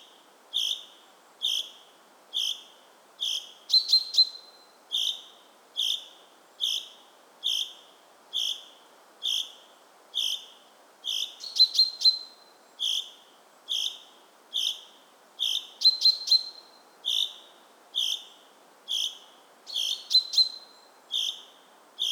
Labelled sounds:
Common Chaffinch (Fringilla coelebs)